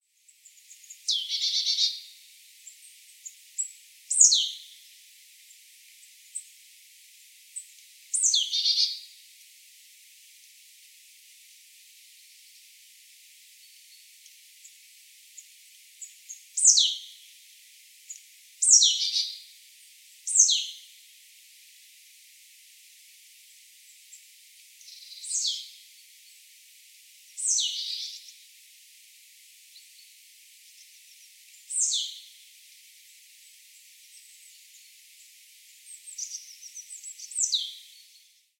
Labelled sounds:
Marsh Tit (Poecile palustris)
- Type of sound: call
- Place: Riesewohld, Dithmarschen, Schleswig-Holstein, Germany
- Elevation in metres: 33
- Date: 2008-02-13